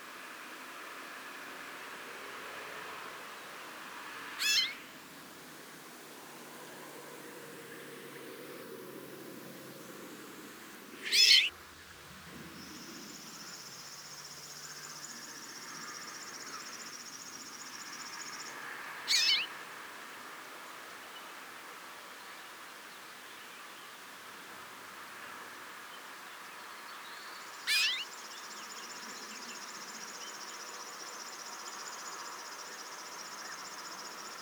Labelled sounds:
Common Rosefinch (Carpodacus erythrinus)
- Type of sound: call